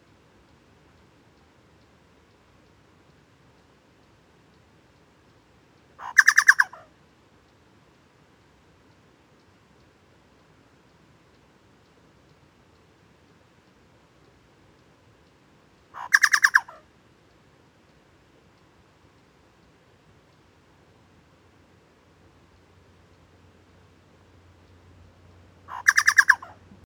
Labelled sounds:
Chucao Tapaculo (Scelorchilus rubecula)
- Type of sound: song